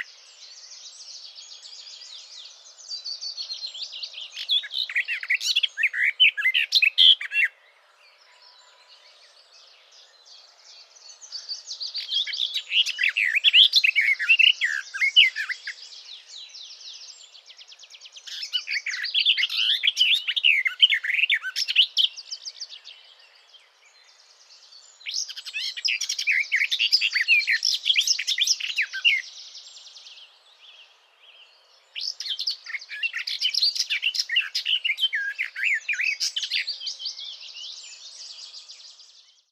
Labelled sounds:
Garden Warbler (Sylvia borin)
- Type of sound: song